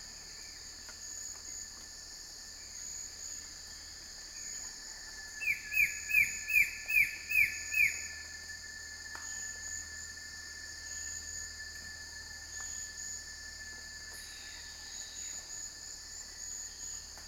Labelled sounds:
Black-headed Antbird (Percnostola rufifrons)
- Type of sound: song